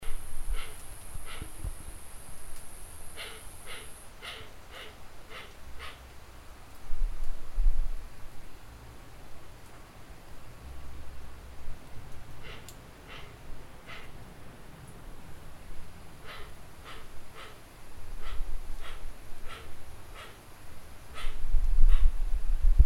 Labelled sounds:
Hoatzin (Opisthocomus hoazin)
- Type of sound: call
- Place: El Remanso, vereda Iquía (Tauramena, Casanare), Colombia
- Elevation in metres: 265
- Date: 2015-05-13 11:07